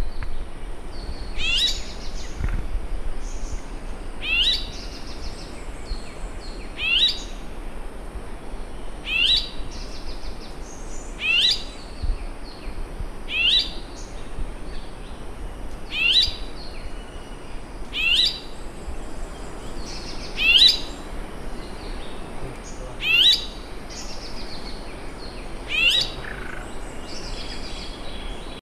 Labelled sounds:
Olive Bulbul (Iole viridescens)
- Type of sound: call